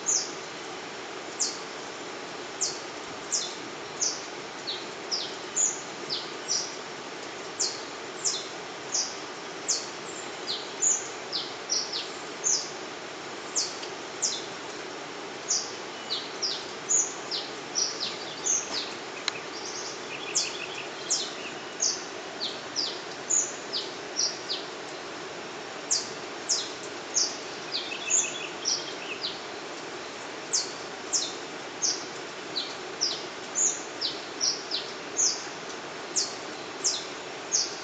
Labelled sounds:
Saffron Finch (Sicalis flaveola)
- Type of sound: song